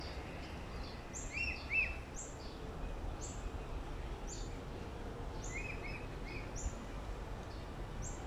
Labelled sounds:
Crested Serpent Eagle (Spilornis cheela)
- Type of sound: call
- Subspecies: richmondi
- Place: Stapok area of Batu Kawa, Bahagian Kuching, Sarawak, Malaysia
- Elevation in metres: 10
- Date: 2020-11-08 11:19